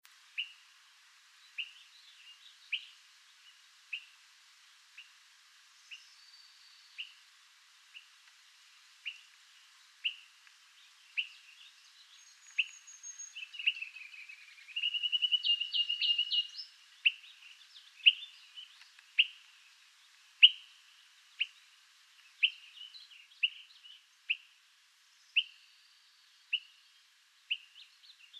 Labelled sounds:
Swainson's Thrush (Catharus ustulatus)
- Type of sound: call, song
- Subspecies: swainsoni
- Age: adult
- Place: Lower Penstemon CG, South Hills, Idaho, United States
- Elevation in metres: 2000
- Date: 2018-06-13 18:52
- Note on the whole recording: calls (Pwut of Pieplow) and then songs, with different call (wee of Pieplow) after 1:17; singing from inside mixed aspen-conifer forest on steep slope; probably same bird as recorded last night; C. u. almae = swainsoni of IOC